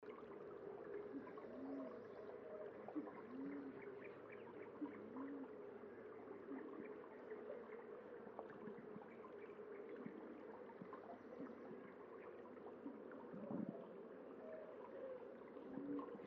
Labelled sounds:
Band-tailed Pigeon (Patagioenas fasciata)
- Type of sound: song
- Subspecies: fasciata
- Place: Portal, Arizona, United States
- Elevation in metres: 1400
- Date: 2015-06-01 08:21